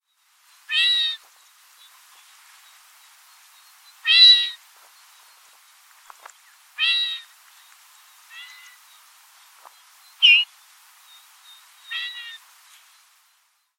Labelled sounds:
Cape Longclaw (Macronyx capensis)
- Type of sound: call
- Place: Tharfield (near Port Alfred), Eastern Cape, South Africa
- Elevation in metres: 20
- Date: 2017-01-21 06:54
- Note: Bird calling from a fence post, followed by another flying overhead, after which both birds flew off